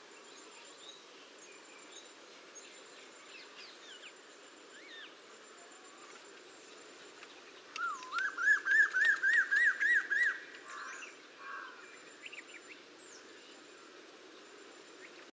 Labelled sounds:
Asian Koel (Eudynamys scolopaceus)
- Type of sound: song